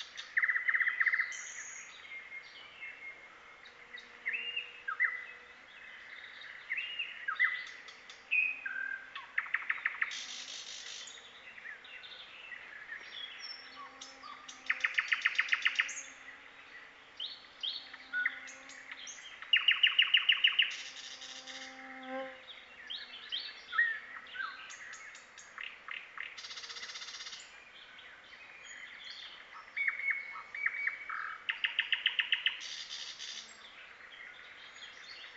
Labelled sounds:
Thrush Nightingale (Luscinia luscinia)
- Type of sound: song